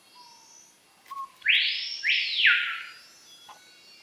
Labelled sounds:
Screaming Piha (Lipaugus vociferans)
- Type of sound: song
- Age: adult
- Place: Santa Carmem, Mato Grosso, Rio Azul, Brazil
- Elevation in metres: 320
- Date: 2022-09-23 16:08
- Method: in the hand